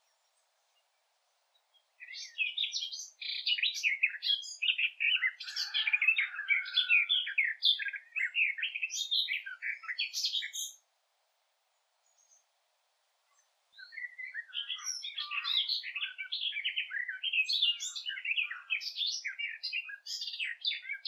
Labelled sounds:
Garden Warbler (Sylvia borin)
- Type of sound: song
- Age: adult
- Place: Dahme-Spreewald (near Heidesee), Brandenburg, Germany
- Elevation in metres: 40
- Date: 2023-06-27 05:19